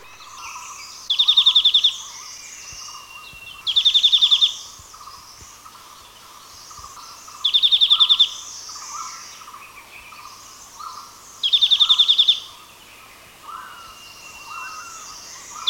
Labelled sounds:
Chestnut-vented Nuthatch (Sitta nagaensis)
- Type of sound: song
- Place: Doi Inthanon National Park, KM 37.5, Thailand
- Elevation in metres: 1700
- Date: 1986-01-27 09:30